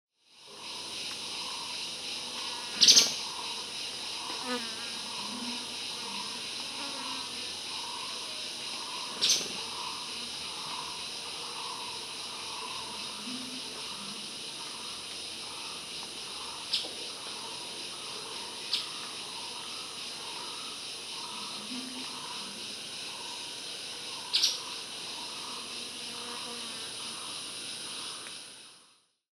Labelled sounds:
Streaked Spiderhunter (Arachnothera magna)
- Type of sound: call
- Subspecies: pagodarum
- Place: Fraser's Hill, Pahang, Malaysia
- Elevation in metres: 1200
- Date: 2019-09-12 09:00